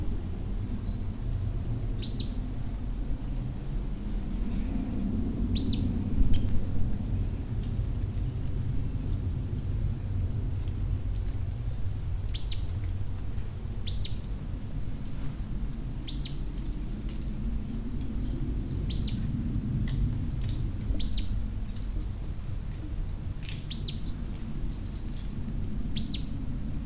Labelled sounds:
Rufous-breasted Flycatcher (Leptopogon rufipectus)
- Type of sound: call
- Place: Parque Chicaque, Cundinamarca, Colombia
- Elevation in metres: 2600
- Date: 2016-03-27 08:30